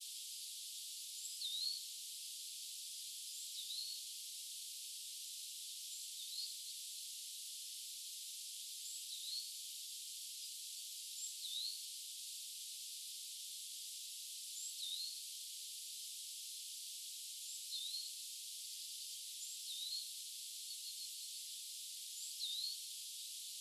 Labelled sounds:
Coal Tit (Periparus ater)
- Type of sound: song
- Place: Siebentischwald, Augsburg, Bavarian Swabia, Bavaria, Germany
- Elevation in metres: 500
- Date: 2015-02-20 08:00